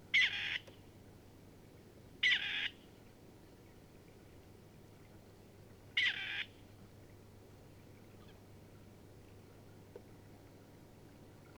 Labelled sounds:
Grey Partridge (Perdix perdix)